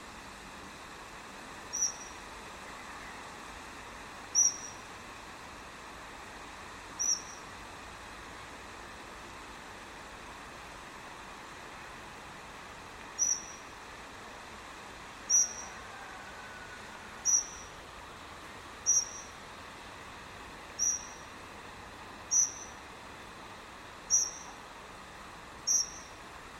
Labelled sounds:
Dunnock (Prunella modularis)
- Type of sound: begging call